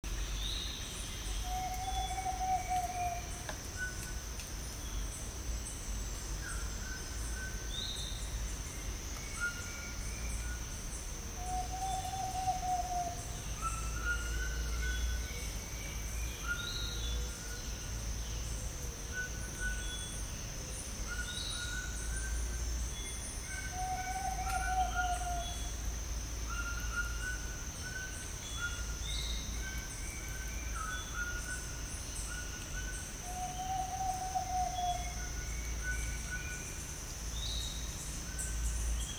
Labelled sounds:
Thrush-like Antpitta (Myrmothera campanisona)
- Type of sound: song
- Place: Centro de Investigación y Conservación de Río Los Amigos (CICRA), Peru
- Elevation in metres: 260
- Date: 2018-08-16 16:00